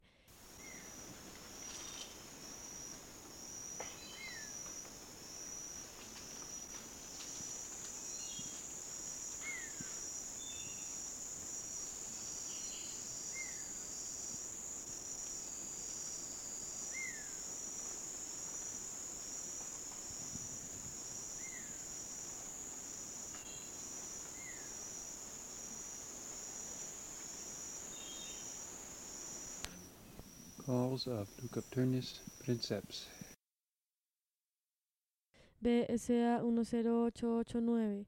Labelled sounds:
Barred Hawk (Morphnarchus princeps)
- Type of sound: song
- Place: Risaralda, Alto de Pisones, Bosque, Colombia
- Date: 1992-06-01